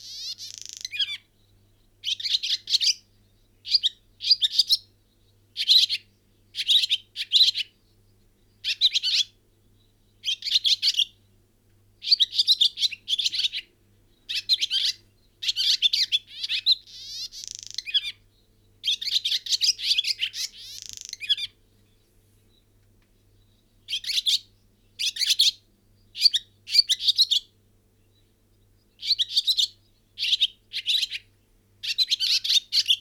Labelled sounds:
Barn Swallow (Hirundo rustica)
- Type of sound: song